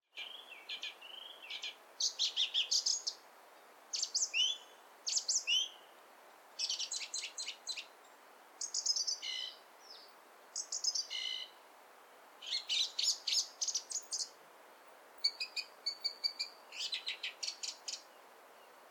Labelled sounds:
Song Thrush (Turdus philomelos)
- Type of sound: song
- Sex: male
- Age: adult
- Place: Gmina Podegrodzie (near Stary Sącz), nowosądecki, Małopolskie, Poland
- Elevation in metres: 300
- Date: 2022-05-15 17:00